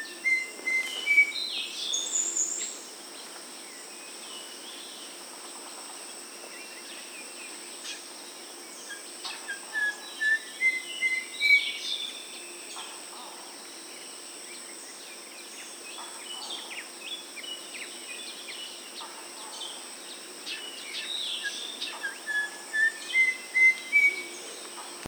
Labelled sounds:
Cinnamon-tailed Fantail (Rhipidura fuscorufa)